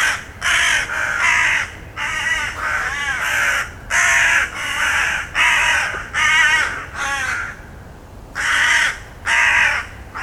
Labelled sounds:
Hooded Crow (Corvus cornix)
- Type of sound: alarm call